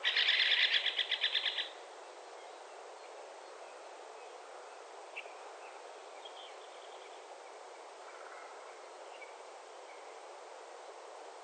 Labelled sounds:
Great Spotted Woodpecker (Dendrocopos major)